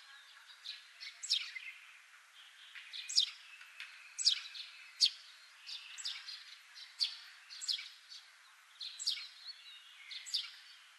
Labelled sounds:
Eurasian Tree Sparrow (Passer montanus)